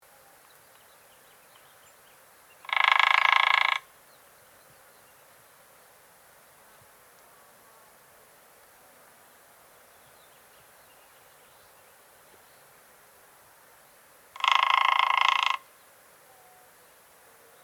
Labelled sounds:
Ladder-backed Woodpecker (Dryobates scalaris)
- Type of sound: drumming
- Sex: male
- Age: adult
- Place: Picacho State Recreation Area, Imperial County, California, United States
- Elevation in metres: 60
- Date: 2021-04-21 08:00
- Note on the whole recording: About 5m away